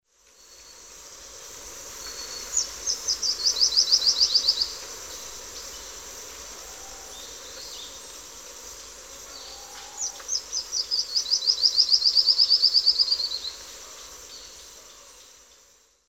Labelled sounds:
Grey Elaenia (Myiopagis caniceps)
- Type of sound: song
- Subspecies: parambae
- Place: Esmeraldas: Colón, Estero Tangarial, Río Onzole, Ecuador
- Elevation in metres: 60